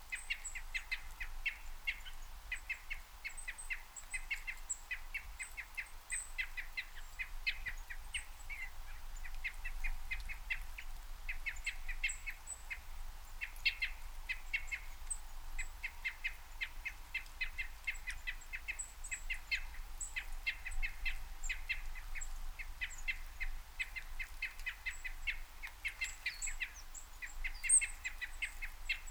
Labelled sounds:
Red Crossbill (Loxia curvirostra)